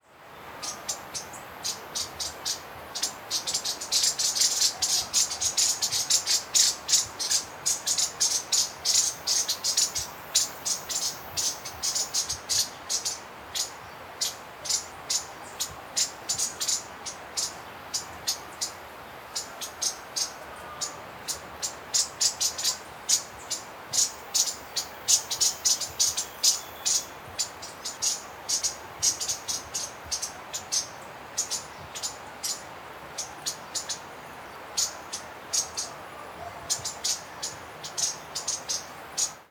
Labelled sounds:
Dusky-faced Tanager (Mitrospingus cassinii)
- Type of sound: alarm call, call
- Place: Otongachi Reserve, Ecuador
- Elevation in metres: 850
- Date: 2023-07-14 11:00